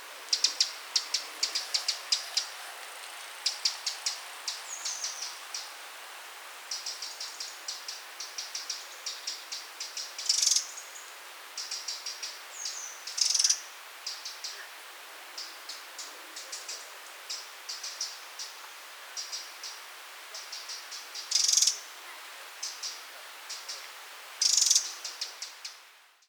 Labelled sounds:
Eurasian Wren (Troglodytes troglodytes)
- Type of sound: alarm call